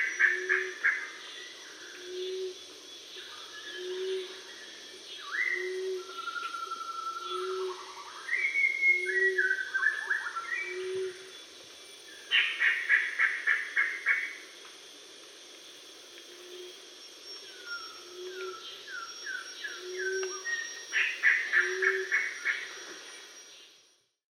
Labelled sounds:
Malayan Peacock-Pheasant (Polyplectron malacense)
- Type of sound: call